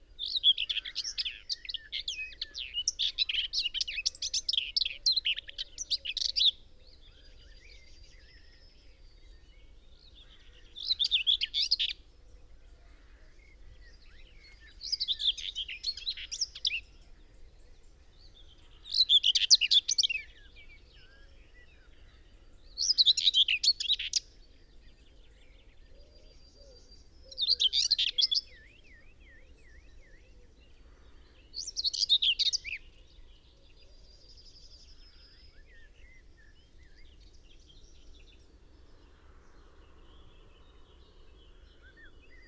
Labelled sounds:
Common Whitethroat (Curruca communis)
- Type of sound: song
- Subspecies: communis
- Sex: male
- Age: adult
- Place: Ryedale District, (near Helperthorpe), North Yorkshire, England, United Kingdom
- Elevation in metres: 80
- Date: 2019-06-28 06:51